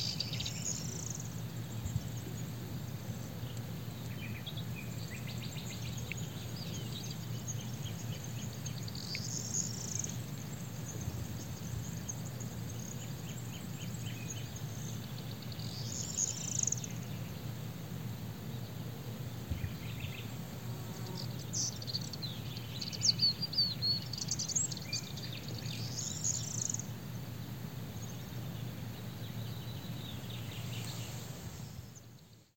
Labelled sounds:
Sardinian Warbler (Curruca melanocephala)
- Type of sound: song